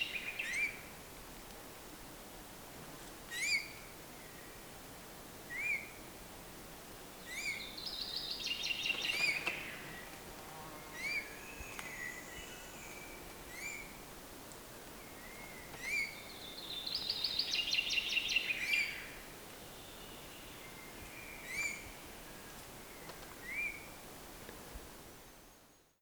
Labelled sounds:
Azores Bullfinch (Pyrrhula murina)
- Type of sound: call